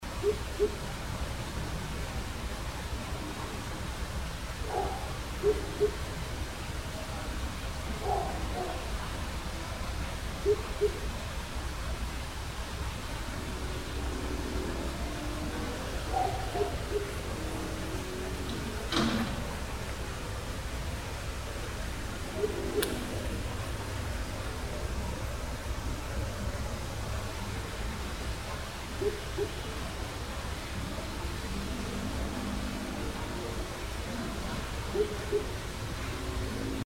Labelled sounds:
Lesson's Motmot (Momotus lessonii)
- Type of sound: song
- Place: Heredia, Heredia, Heredia Province, Costa Rica
- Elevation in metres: 1100
- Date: 2014-03-13 17:00